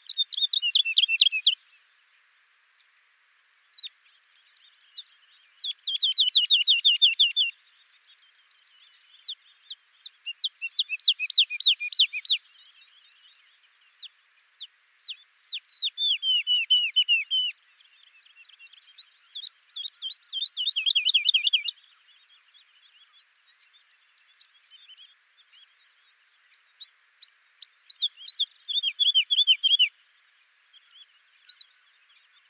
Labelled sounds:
Woodlark (Lullula arborea)
- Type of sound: song